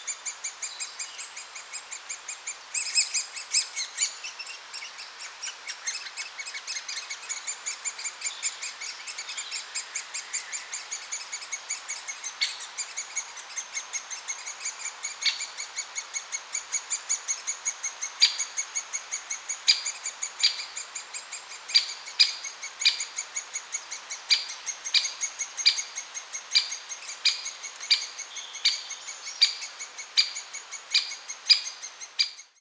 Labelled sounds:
Great Spotted Woodpecker (Dendrocopos major)